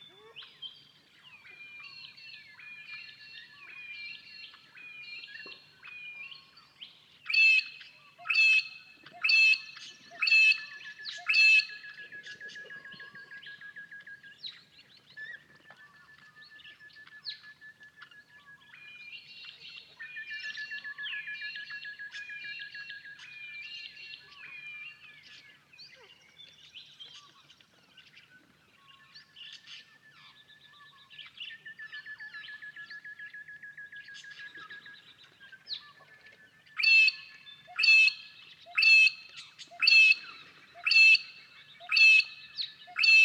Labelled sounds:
Magpie-lark (Grallina cyanoleuca)
- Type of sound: song